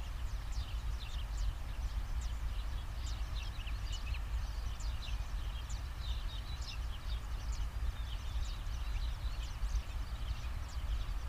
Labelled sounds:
Common Quail (Coturnix coturnix)
- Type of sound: song